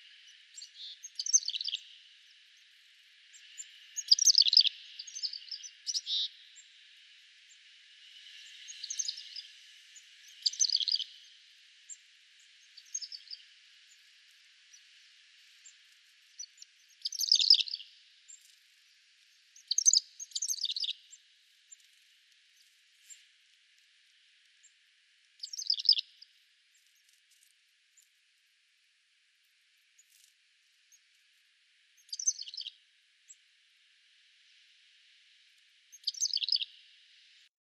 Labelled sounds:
Mountain Chickadee (Poecile gambeli)